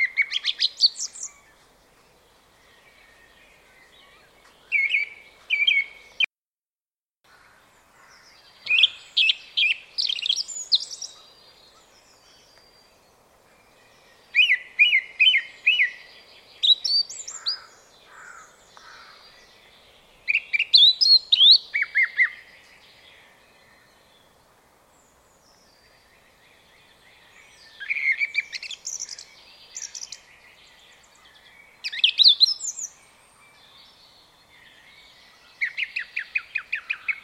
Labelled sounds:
Song Thrush (Turdus philomelos)
- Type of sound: song